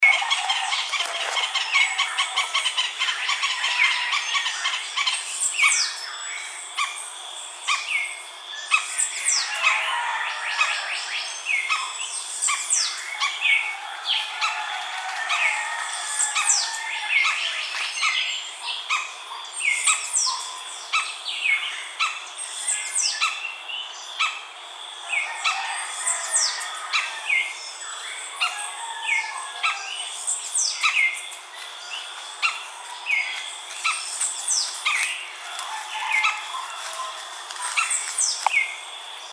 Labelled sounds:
Puerto Rican Woodpecker (Melanerpes portoricensis)
- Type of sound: call
- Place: Hacienda Juanita's, W of Maricao, Puerto Rico
- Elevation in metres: 500
- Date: 2009-04-02 6:30
- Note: Calls in response to playback from a pair in wooded edge of property